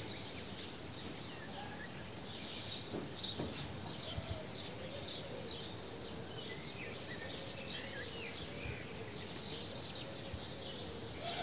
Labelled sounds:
Eurasian Collared Dove (Streptopelia decaocto)
- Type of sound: song